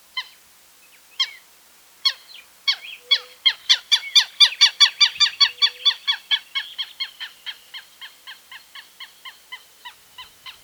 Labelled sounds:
Southern Lapwing (Vanellus chilensis)
- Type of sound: song